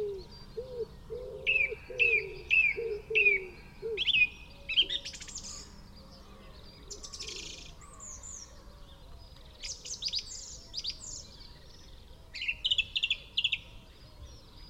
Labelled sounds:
Song Thrush (Turdus philomelos)
- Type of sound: song